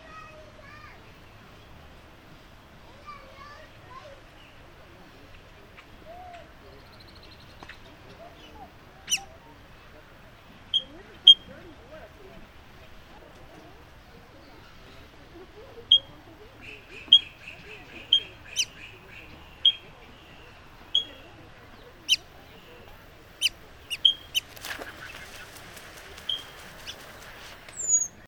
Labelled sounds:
Black-bellied Whistling Duck (Dendrocygna autumnalis)
- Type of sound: call